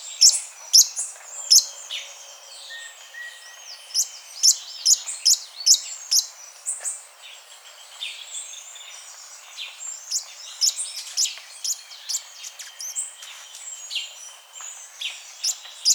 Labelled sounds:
Brown Violetear (Colibri delphinae)
- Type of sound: song